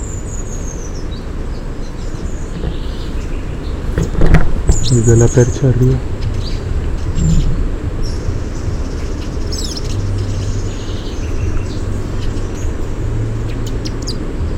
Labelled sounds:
Scaly-breasted Hummingbird (Phaeochroa cuvierii)
- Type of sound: song